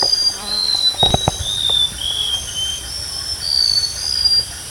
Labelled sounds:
Golden-bellied Gerygone (Gerygone sulphurea)
- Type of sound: song
- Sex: male
- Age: adult
- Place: Mt. Trusmadi Forest Reserve, Malaysia
- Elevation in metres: 1300
- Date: 2022-02-14 06:55